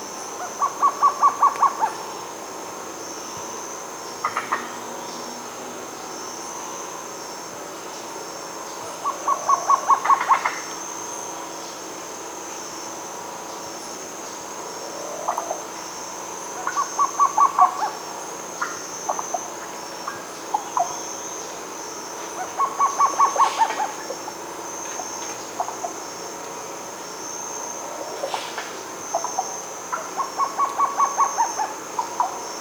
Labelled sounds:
Lattice-tailed Trogon (Trogon clathratus)
- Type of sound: song
- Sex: male
- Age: adult
- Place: Teleférico, Rain Forest, Pococí, Limón Province, Costa Rica
- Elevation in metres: 420
- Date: 2024-02-04 07:30